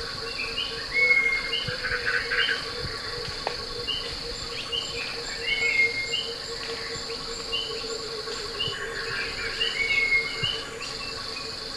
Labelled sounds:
Tanzanian Illadopsis (Illadopsis distans)